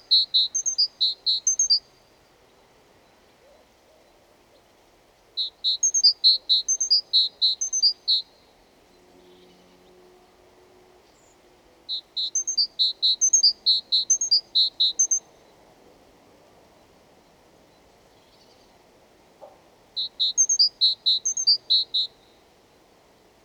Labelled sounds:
Great Tit (Parus major)
- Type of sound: song